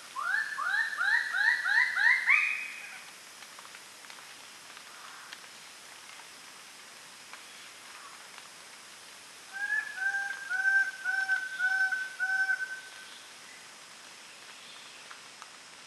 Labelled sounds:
Lesser Bird-of-paradise (Paradisaea minor)
- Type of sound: song